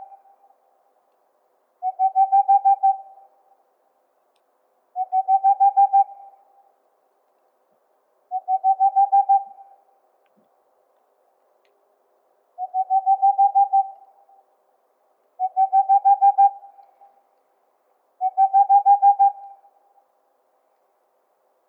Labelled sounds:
Boreal Owl (Aegolius funereus)
- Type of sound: song